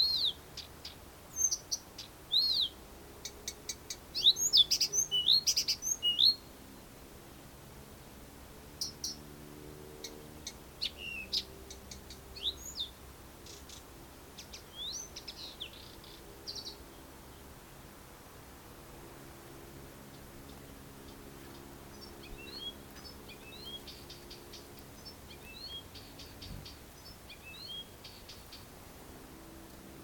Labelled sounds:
Blyth's Reed Warbler (Acrocephalus dumetorum)
- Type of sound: song